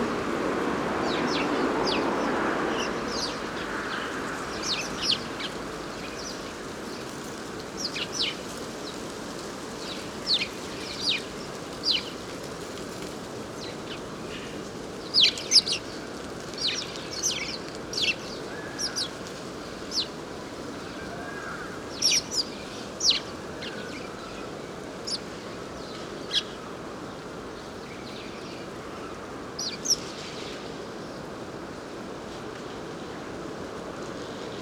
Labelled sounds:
House Sparrow (Passer domesticus)